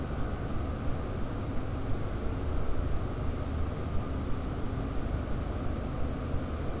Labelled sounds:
Hawfinch (Coccothraustes coccothraustes)
- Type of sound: nocturnal flight call
- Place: Great Britain, Kent, England, United Kingdom
- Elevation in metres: 10
- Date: 2022-03-04 02:30
- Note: -Distant, Redwing first call and then Hawfinch call